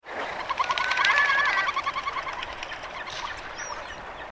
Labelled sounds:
Surf Scoter (Melanitta perspicillata)
- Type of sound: wing noise
- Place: Avalon, Cape May County, New Jersey, United States
- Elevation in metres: 0
- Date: 2014-03-02 09:00